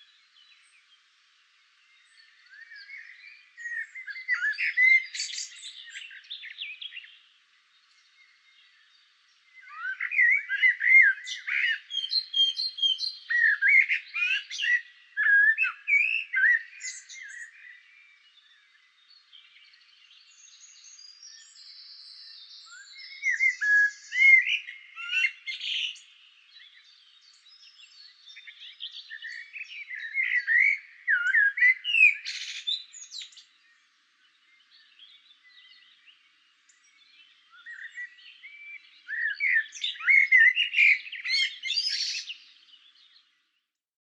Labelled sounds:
Common Blackbird (Turdus merula)
- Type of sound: song